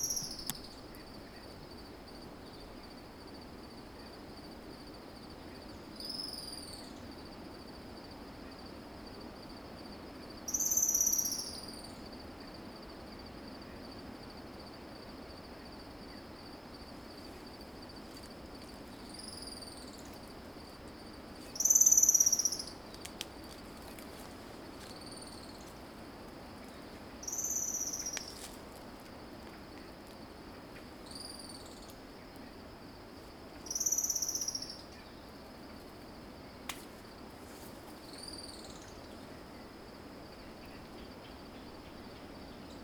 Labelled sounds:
Melanesian Thicketbird (Cincloramphus whitneyi)